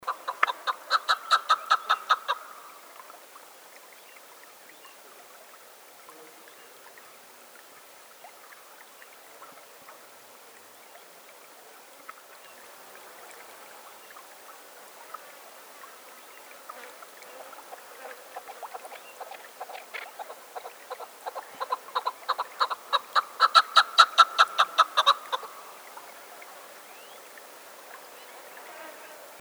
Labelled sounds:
Chukar Partridge (Alectoris chukar)
- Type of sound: call, song
- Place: Sevrei, Ömnögovi, Mongolia
- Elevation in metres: 1800
- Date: 2019-05-27 14:19